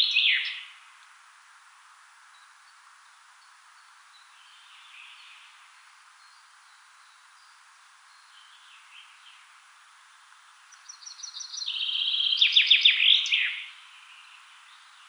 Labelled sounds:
Common Chaffinch (Fringilla coelebs)
- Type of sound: song